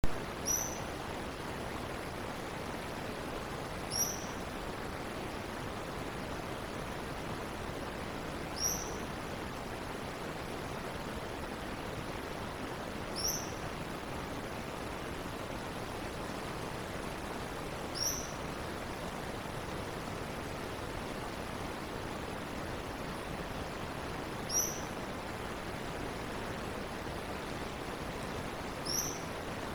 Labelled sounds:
Yellow-olive Flatbill (Tolmomyias sulphurescens)
- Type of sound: song
- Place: Frei Caneca, Pernambuco, Brazil
- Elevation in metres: 600
- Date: 2016-11-12 09:45
- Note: A pair was present, one bird singing incessantly. I am unsure which spp refers to this. This is an interesting taxon which should be studied more closely